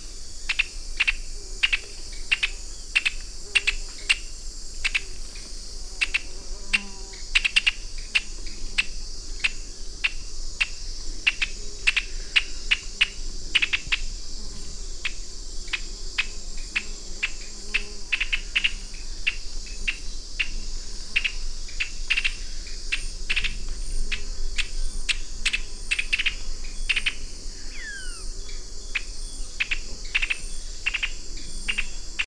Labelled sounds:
Fasciated Antshrike (Cymbilaimus lineatus)
- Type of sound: call